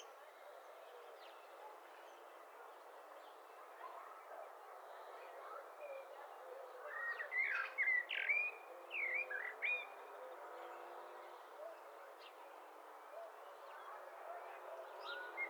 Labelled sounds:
Common Blackbird (Turdus merula)
- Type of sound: song